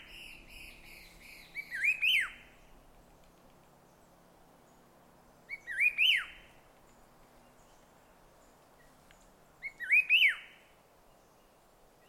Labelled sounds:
Brown-capped Laughingthrush (Trochalopteron austeni)
- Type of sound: song